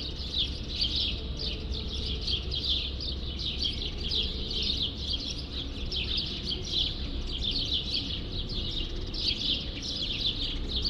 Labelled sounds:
House Sparrow (Passer domesticus)
- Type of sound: song